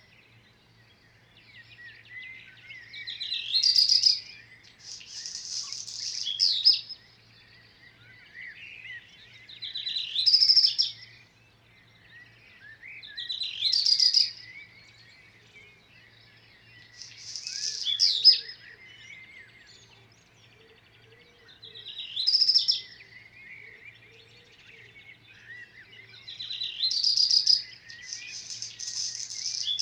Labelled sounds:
Black Redstart (Phoenicurus ochruros)
- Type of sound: song